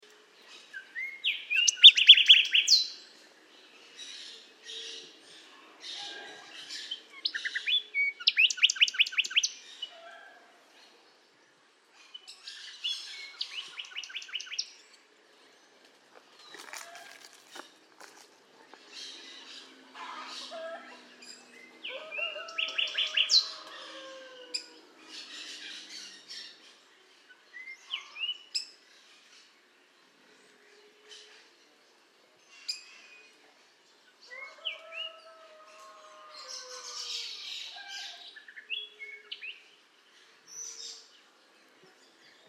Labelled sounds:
Sinaloa Wren (Thryophilus sinaloa)
- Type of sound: song
- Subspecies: sinaloa
- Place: Copala, Concordia, Sinaloa, Mexico
- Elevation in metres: 500
- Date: 2019-04-22 11:28
- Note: first song sounded like an antiphonal duet in the field, but this species is not supposed to duet